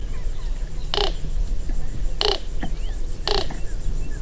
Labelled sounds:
Greater Roadrunner (Geococcyx californianus)
- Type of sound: alarm call
- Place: General Bravo, Nuevo León, Mexico
- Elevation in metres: 260
- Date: 2017-07-16 07:30